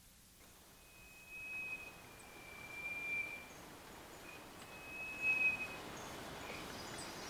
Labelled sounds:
Chestnut-breasted Wren (Cyphorhinus thoracicus)
- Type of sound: song
- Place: Colombia Reserva Natural Cerro El Ingles, Valle del Cauca, Colombia
- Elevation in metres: 2100
- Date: 2011-03-11 07:15